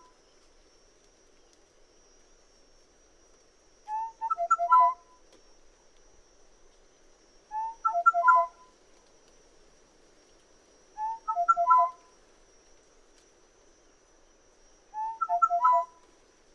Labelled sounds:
Tropical Boubou (Laniarius major)
- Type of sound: song